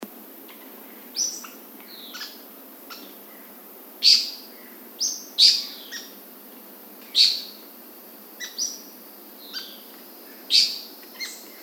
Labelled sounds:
Pale-browed Treehunter (Cichlocolaptes leucophrus)
- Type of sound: call
- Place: Boraceia Biological Station, SP state, Brazil
- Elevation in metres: 950
- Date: 2000-04-05 09:32